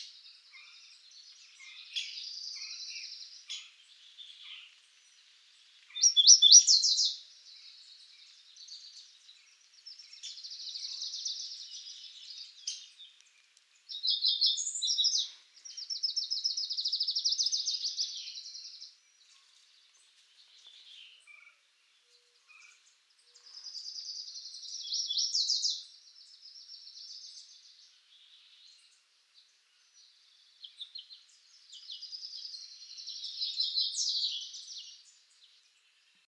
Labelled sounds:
American Yellow Warbler (Setophaga aestiva)
- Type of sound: song